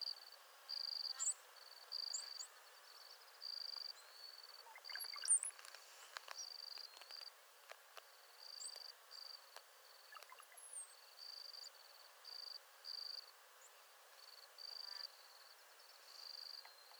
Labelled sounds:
Brown-headed Cowbird (Molothrus ater)